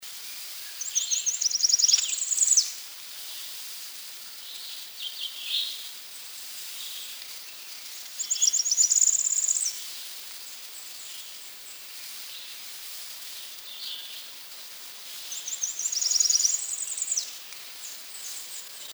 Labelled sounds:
Tropical Parula (Setophaga pitiayumi)
- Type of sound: song
- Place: Reserva Biológica de Sooretama, ES, Brazil
- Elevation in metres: 90
- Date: 1998-10-29 10:46
- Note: humid lowland forest - same bird as recorded in XC293190